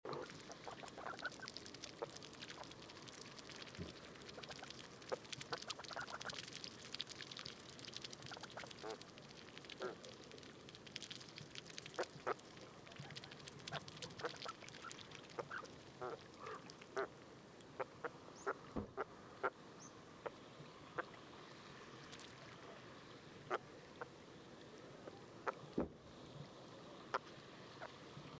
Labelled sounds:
Brant Goose (Branta bernicla)
- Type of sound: call
- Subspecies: hrota
- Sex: female, male
- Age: adult, juvenile
- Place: Caolas Diùranais, Cataibh, Na Gàidhealtachd, Scotland, United Kingdom
- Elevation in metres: 0
- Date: 2020-09-26 16:25
- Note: A flock of 15 birds, including 6 juveniles, feeding on an Ulva intestinalis bed on coastal habitat in Northwest Scotland. One of the birds was an adult colour-ringed bird from Dublin, so these are Canadian breeding Pale-bellied Brents